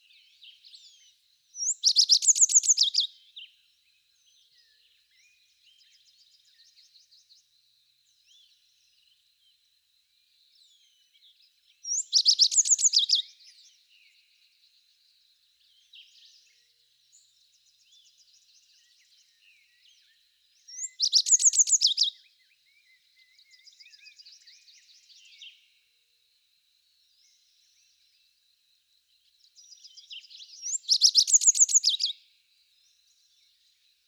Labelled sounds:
Oaxaca Sparrow (Aimophila notosticta)
- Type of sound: song